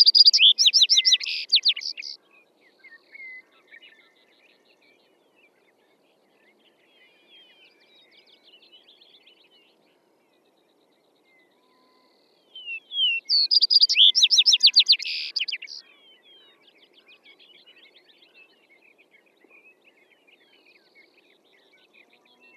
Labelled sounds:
Vesper Sparrow (Pooecetes gramineus)
- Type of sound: song